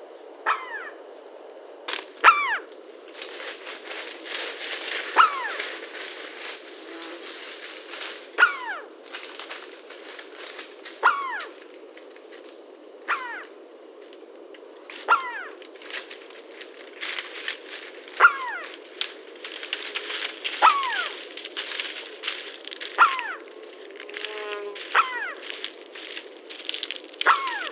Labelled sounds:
Bare-faced Curassow (Crax fasciolata)
- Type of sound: call